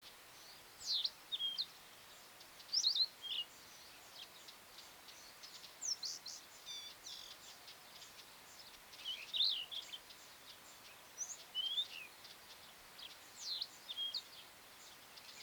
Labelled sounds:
Rufous-tailed Scrub Robin (Cercotrichas galactotes)
- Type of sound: song
- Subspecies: familiaris
- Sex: male
- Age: adult
- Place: Al Sikak, Al Udayd, Eastern Province, Saudi Arabia
- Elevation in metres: 10
- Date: 2021-04-30 07:00
- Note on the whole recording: There's a mystery call in there as well. The dry, harsh 'kerrr'...what is it?